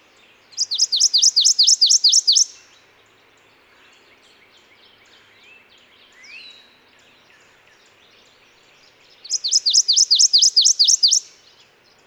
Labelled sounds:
Prothonotary Warbler (Protonotaria citrea)
- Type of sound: song